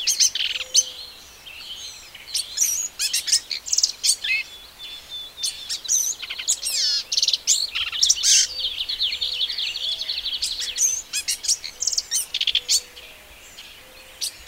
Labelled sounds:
Black-capped Vireo (Vireo atricapilla)
- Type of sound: song